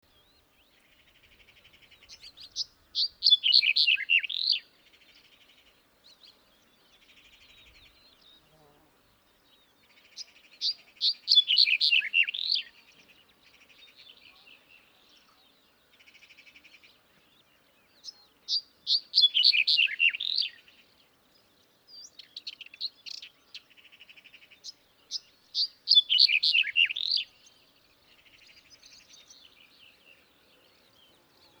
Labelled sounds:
Black-headed Bunting (Emberiza melanocephala)
- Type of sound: song
- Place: Kakheti, Georgia
- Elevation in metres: 440
- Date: 2009-06-02 08:30